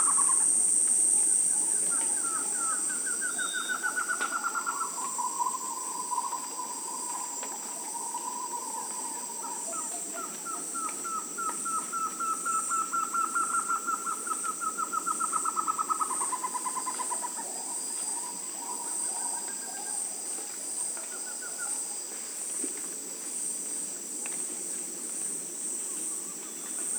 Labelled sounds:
White-tailed Trogon (Trogon chionurus)
- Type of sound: song